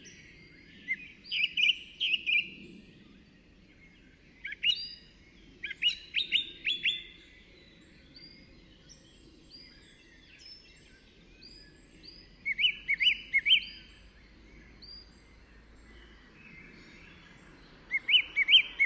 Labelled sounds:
Song Thrush (Turdus philomelos)
- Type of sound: song